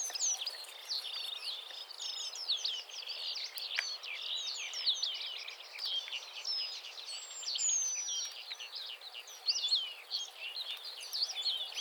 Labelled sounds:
Eurasian Penduline Tit (Remiz pendulinus)